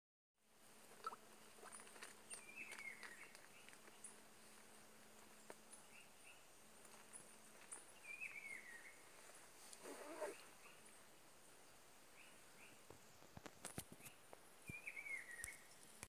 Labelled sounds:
Black-billed Peppershrike (Cyclarhis nigrirostris)
- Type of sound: call
- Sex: male
- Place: San Rafael, Cundinamarca, Colombia
- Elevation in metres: 2570
- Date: 2018-06-23 10:00